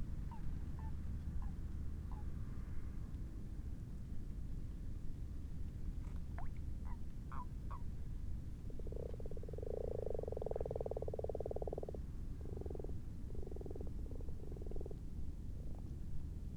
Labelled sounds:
Common Frog (Rana temporaria)
- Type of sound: advertisement call